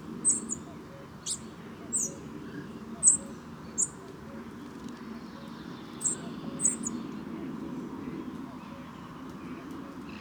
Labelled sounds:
Spotted Flycatcher (Muscicapa striata)
- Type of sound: song